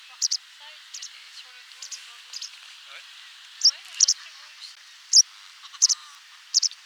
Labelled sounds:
White Wagtail (Motacilla alba)
- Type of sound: flight call
- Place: Rif, Iceland
- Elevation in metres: 10
- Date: 2018-07-17 18:00